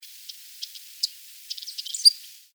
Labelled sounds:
Dinelli's Doradito (Pseudocolopteryx dinelliana)
- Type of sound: song
- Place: Laguna de Mar Chiquita, Cordoba, Argentina